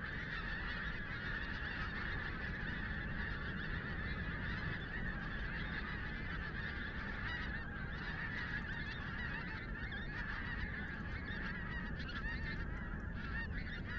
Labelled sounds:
Pink-footed Goose (Anser brachyrhynchus)